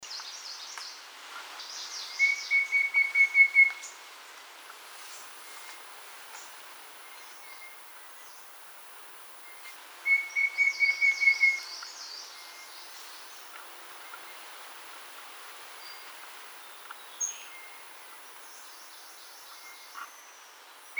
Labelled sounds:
Rufous-capped Babbler (Cyanoderma ruficeps)
- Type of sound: song
- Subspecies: paganum
- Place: Mt Bidoup peak, Vietnam
- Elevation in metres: 2300
- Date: 2014-03-06 09:35